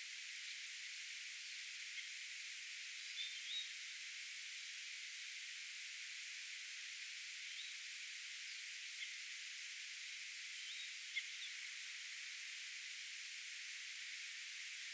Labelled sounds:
Eurasian Siskin (Spinus spinus)
- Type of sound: call